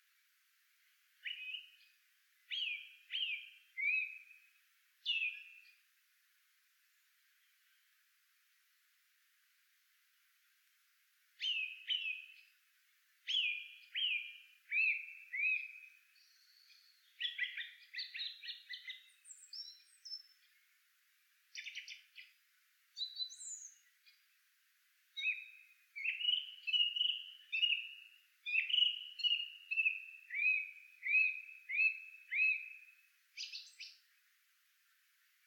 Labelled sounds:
Song Thrush (Turdus philomelos)
- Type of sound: song
- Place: Rödental, Oberfranken, Bayern, Germany
- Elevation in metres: 360
- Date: 2022-02-26 17:00